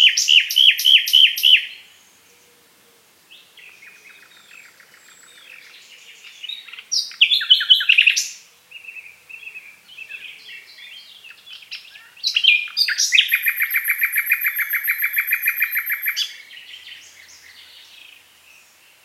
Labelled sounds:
Common Nightingale (Luscinia megarhynchos)
- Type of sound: song